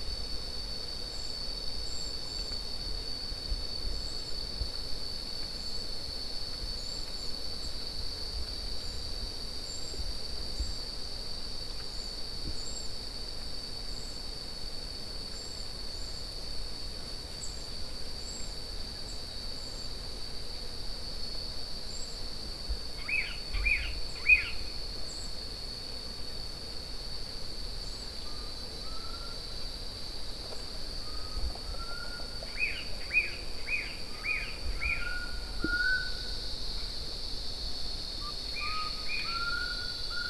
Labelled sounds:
Dark-capped Bulbul (Pycnonotus tricolor)
- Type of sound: song